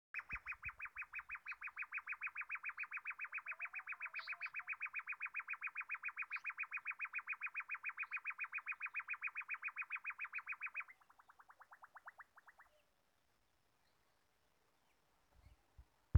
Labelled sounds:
Slender-tailed Nightjar (Caprimulgus clarus)
- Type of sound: flight call, song
- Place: kwakilusu, oloitoktok, Kenya
- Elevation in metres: 1400
- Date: 2017-10-25 18:41
- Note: notes sounding faster than usual ,calling when perch on a tree then flew away